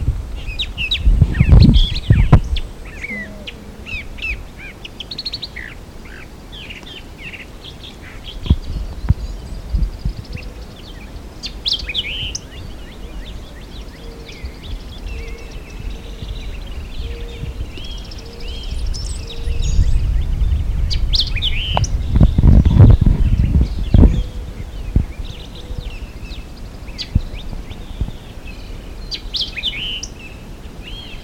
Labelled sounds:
White-eyed Vireo (Vireo griseus)
- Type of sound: song